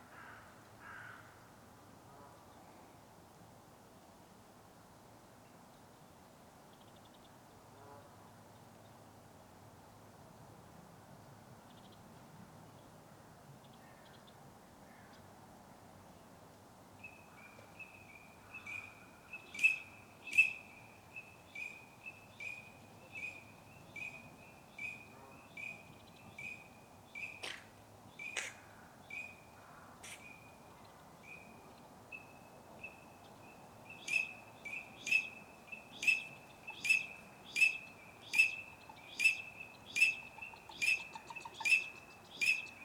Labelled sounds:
Eurasian Teal (Anas crecca)
- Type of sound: call